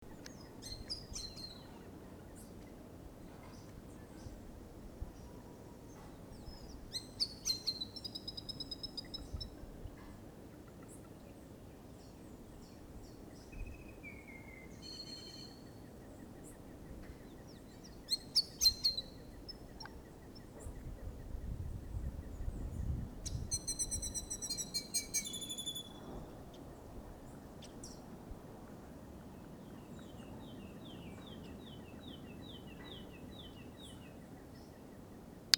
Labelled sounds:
Greater Antillean Grackle (Quiscalus niger)
- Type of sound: song
- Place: Green Castle Estate House, Robins Bay, Saint Mary Parish, Jamaica
- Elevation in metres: 120
- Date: 2015-01-14 07:00